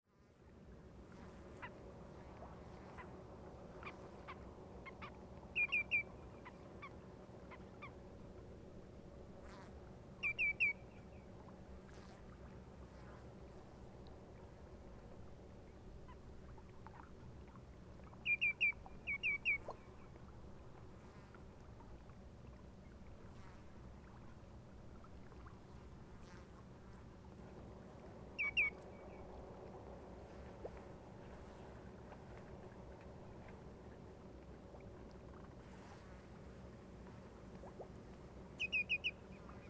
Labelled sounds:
Common Greenshank (Tringa nebularia)
- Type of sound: call
- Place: NanPu, Tangshan, China
- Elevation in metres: 50
- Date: 2023-10-24 14:00
- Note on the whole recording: 南堡内塘路上。